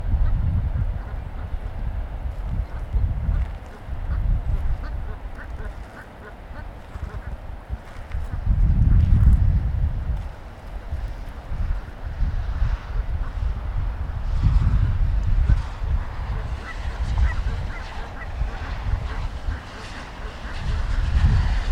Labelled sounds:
Brant Goose (Branta bernicla)
- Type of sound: call
- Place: Sandy Hook, Monmouth Co., NJ, United States
- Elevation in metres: 0
- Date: 2020-11-13 06:00